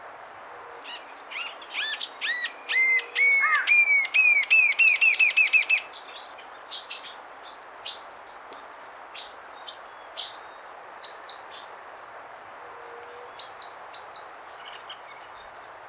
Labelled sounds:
Rufous-tailed Jacamar (Galbula ruficauda)
- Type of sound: call, song
- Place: Gavião Peixoto, State of São Paulo, Brazil
- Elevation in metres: 480
- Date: 2019-01-14 18:00
- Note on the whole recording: Three males interacting